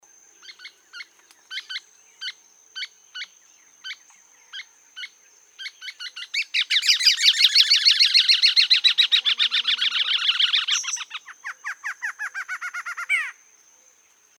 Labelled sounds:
Rusty-backed Spinetail (Cranioleuca vulpina)
- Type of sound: call, duet, song
- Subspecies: vulpina
- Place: Passo do Lontra, Pantanal de Miranda, MS, Brazil
- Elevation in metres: 90
- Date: 2000-01-15 06:23
- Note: Seasonally flooded Grassland with scattered trees and bushes